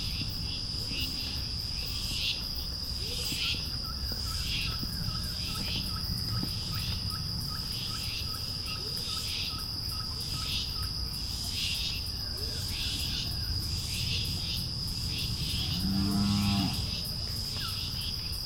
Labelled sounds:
Spectacled Owl (Pulsatrix perspicillata)
- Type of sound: song